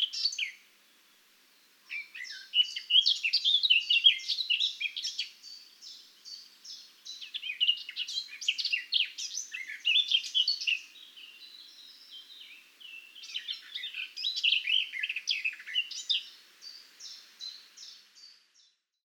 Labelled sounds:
Garden Warbler (Sylvia borin)
- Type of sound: song